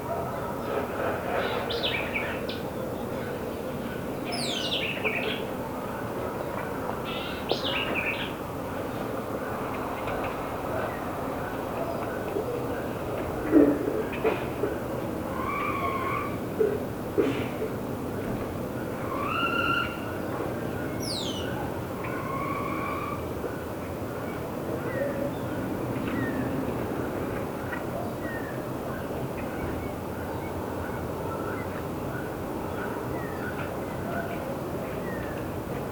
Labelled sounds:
Great-tailed Grackle (Quiscalus mexicanus)